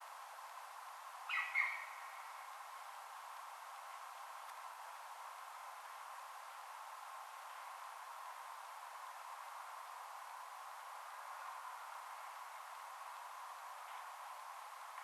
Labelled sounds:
European Green Woodpecker (Picus viridis)
- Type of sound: call
- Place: Stadtwald Augsburg, WEST OF LANGES GERÄUMT, Germany
- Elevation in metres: 500
- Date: 2015-07-31 12:00